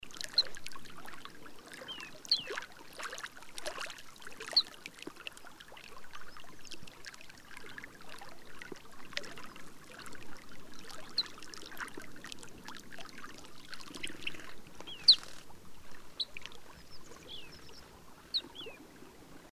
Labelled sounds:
Ortolan Bunting (Emberiza hortulana)
- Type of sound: call
- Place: Bayankhongorijn Khukh Nuur, Mongolia
- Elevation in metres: 3100
- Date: 2013-06-01 07:52